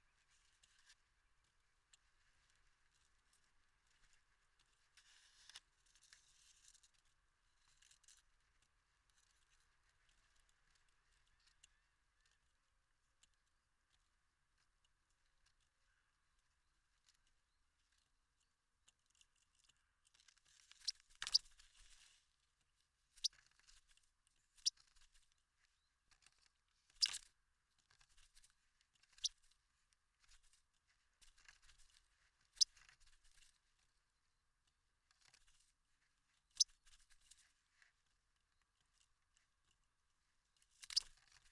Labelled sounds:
Audubon's Warbler (Setophaga auduboni)
- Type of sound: call